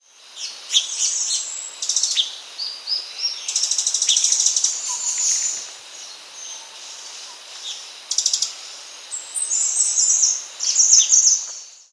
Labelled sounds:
Blue Nuthatch (Sitta azurea)
- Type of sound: call
- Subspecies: expectata
- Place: Bukit Fraser, Raub, Pahang, Malaysia
- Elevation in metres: 1300
- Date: 2019-06-23 08:30